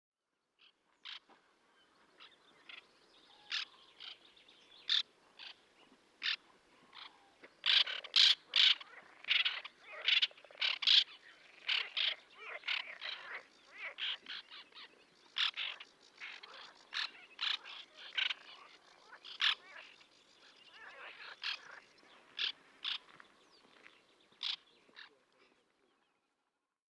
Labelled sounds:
White-winged Tern (Chlidonias leucopterus)
- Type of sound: call
- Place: Biebrza National Park, Poland
- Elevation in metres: 110
- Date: 2016-05-10 09:43